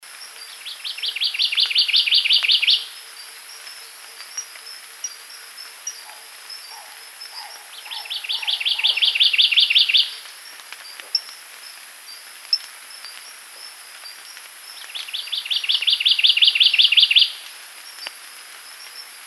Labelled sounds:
Evergreen Forest Warbler (Bradypterus lopezi)
- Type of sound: song
- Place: Taita Hills, Ngangao Forest, Kenya
- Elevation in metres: 1800
- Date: 2018-12-01 09:30